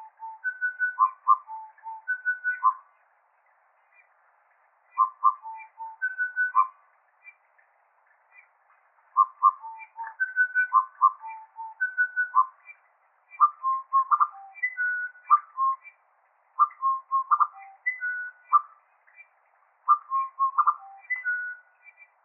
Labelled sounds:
Song Wren (Cyphorhinus phaeocephalus)
- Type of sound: song